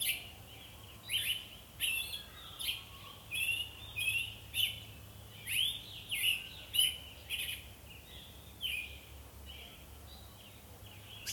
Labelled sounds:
Austral Thrush (Turdus falcklandii)
- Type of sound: song